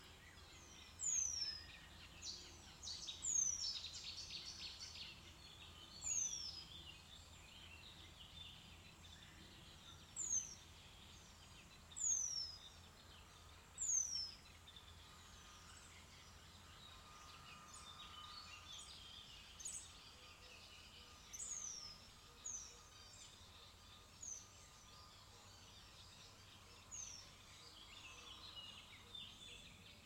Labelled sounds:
Eurasian Penduline Tit (Remiz pendulinus)
- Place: Montsià (near Amposta), Tarragona, Catalunya, Spain
- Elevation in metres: 10
- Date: 2022-05-22 07:00